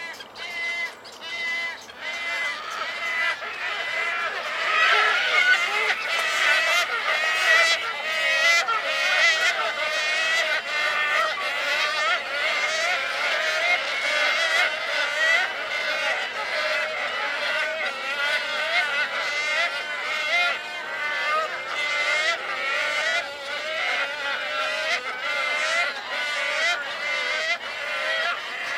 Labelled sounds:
Wood Stork (Mycteria americana)
- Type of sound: begging call